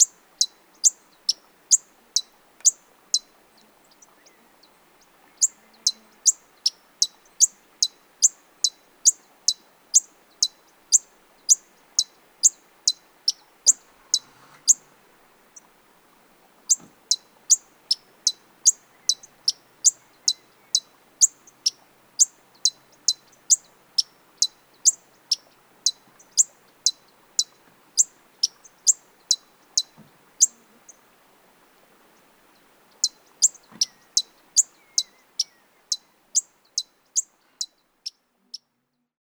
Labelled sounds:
White-vented Violetear (Colibri serrirostris)
- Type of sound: canto